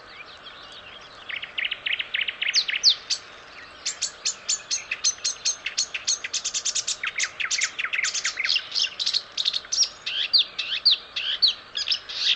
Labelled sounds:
Marsh Warbler (Acrocephalus palustris)
- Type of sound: song